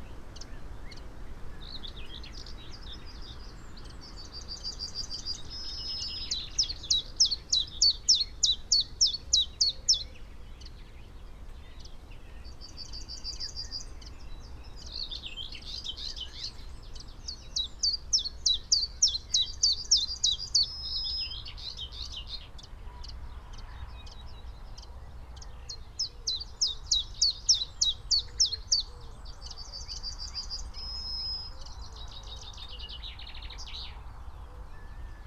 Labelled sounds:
Common Chiffchaff (Phylloscopus collybita)